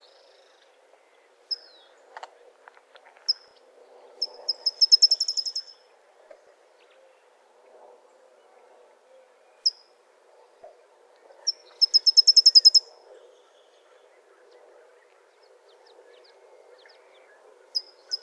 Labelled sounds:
California Towhee (Melozone crissalis)
- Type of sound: call, song
- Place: Santa Margarita Lake, San Luis Obispo, California, United States
- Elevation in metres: 400
- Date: 2013-04-07 9:44
- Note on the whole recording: 12 "songs", all similar except unique ending on 10th at 1:10